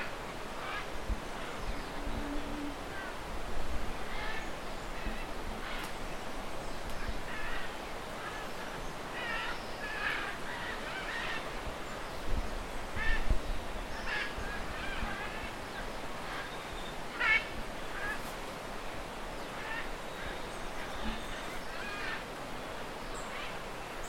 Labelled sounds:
Military Macaw (Ara militaris)
- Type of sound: song